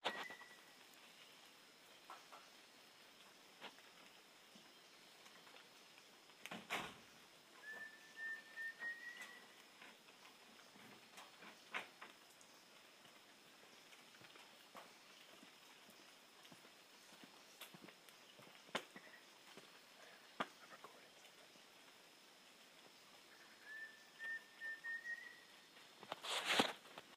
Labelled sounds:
Pheasant Cuckoo (Dromococcyx phasianellus)
- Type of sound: call, song
- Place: Tikal, Petén, Guatemala
- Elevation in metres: 300
- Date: 2016-01-09 06:00
- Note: No modification. Rainforest habitat